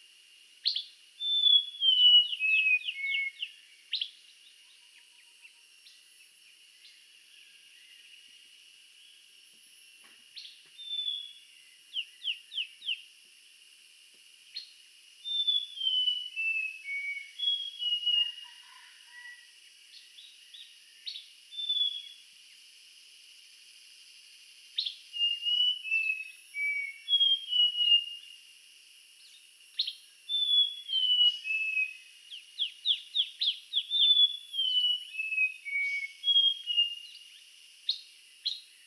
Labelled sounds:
Moustached Babbler (Malacopteron magnirostre)
- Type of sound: song